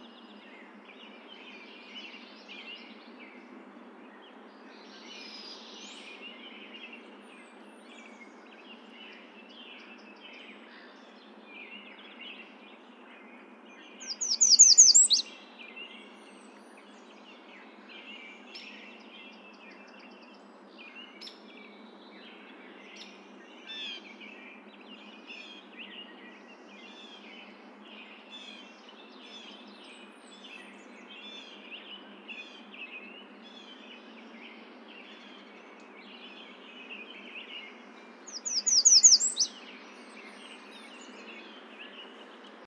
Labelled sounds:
American Redstart (Setophaga ruticilla)
- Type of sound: song